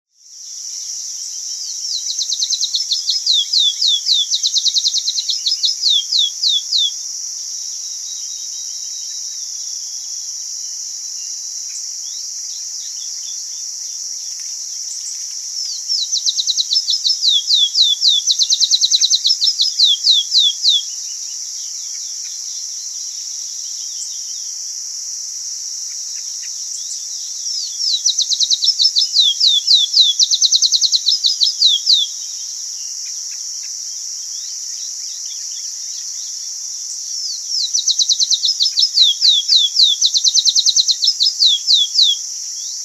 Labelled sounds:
Field Sparrow (Spizella pusilla)
- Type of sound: dawn song
- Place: Lower Moreland (near Huntingdon Valley), Montgomery, Pennsylvania, United States
- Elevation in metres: 40
- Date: 2013-08-10 05:36
- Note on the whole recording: Adjacent bird to XC144650